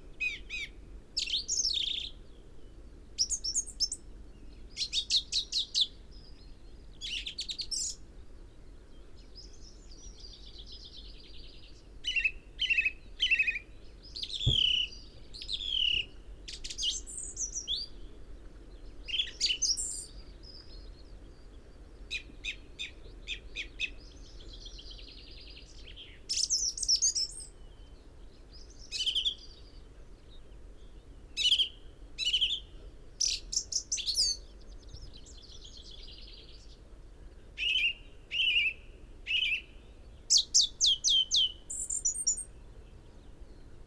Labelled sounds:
Song Thrush (Turdus philomelos)
- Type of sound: song